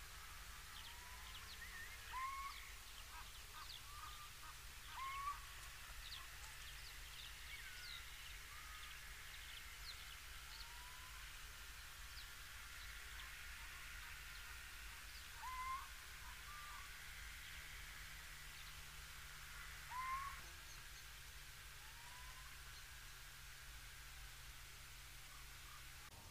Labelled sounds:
Little Owl (Athene noctua)